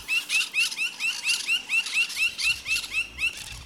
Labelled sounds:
Lineated Woodpecker (Dryocopus lineatus)
- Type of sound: call
- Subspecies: lineatus
- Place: Nunchía, Casanare, Colombia
- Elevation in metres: 260
- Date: 2012-02-21 06:35